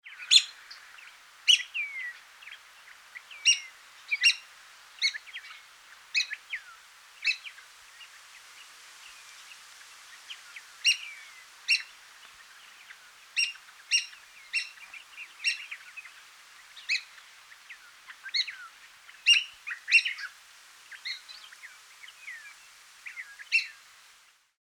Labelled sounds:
Crowned Hornbill (Lophoceros alboterminatus)
- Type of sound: call
- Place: Mutinondo Wilderness area, Northern Province, Zambia
- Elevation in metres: 1500
- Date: 2021-03-16 00:00